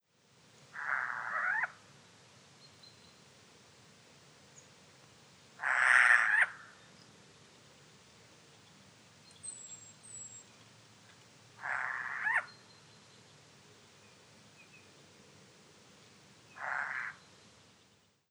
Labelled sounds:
Eurasian Jay (Garrulus glandarius)
- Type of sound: call
- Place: Degersjön, Umeå Municipality, Västerbottens län, Sweden
- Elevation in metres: 50
- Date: 2022-03-22 09:30